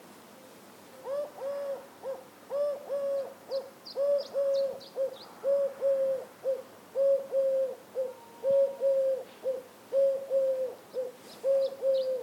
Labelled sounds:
Eurasian Collared Dove (Streptopelia decaocto)
- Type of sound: song
- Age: adult
- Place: Abona (near La Mareta), Santa Cruz de Tenerife, Canarias, Spain
- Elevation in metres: 10
- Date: 2020-02-02 07:56